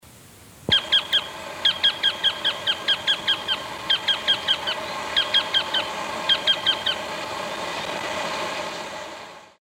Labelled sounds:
Tschudi's Tapaculo (Scytalopus acutirostris)
- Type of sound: call
- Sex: male
- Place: Huánuco: Carpish Tunnel, Peru
- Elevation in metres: 2760
- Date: 1983-08-07 06:50
- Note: Collected next day (ZMUC 80034). Same individual as XC20176. Ref.: NK 1983-84 VIA 1-3